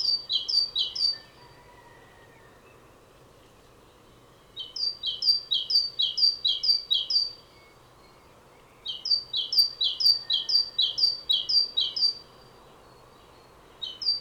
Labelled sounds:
Great Tit (Parus major)
- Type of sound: call